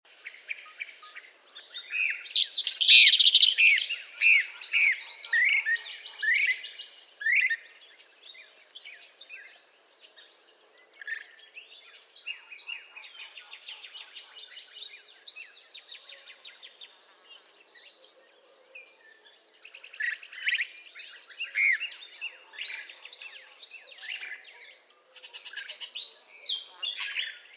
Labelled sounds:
Brown-crested Flycatcher (Myiarchus tyrannulus)
- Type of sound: call
- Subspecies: magister
- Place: Arroyo Uvalama, Álamos, Sonora, Mexico
- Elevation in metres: 400
- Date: 2019-07-27 06:06
- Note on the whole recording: interval shortened at 2:18